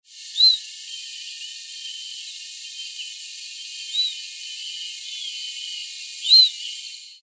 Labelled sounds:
Grey Monjita (Nengetus cinereus)
- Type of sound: song
- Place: Currupira das Araras, Mato Grosso, Brazil